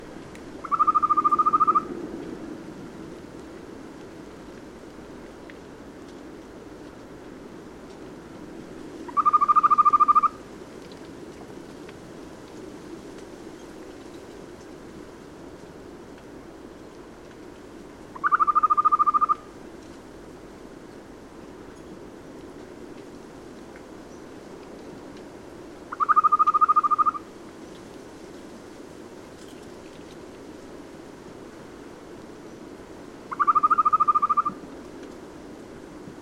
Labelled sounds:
Slender-billed Scimitar Babbler (Pomatorhinus superciliaris)
- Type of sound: song
- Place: Pianma road, Nujiang, Yunnan, China
- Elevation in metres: 3100
- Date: 2014-04-29 15:00